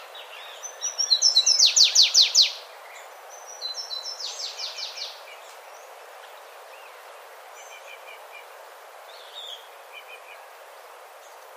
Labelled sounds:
Flavescent Warbler (Myiothlypis flaveola)
- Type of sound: song
- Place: Santana do Riacho, Minas Gerais, Brazil
- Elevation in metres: 800
- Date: 2016-09-28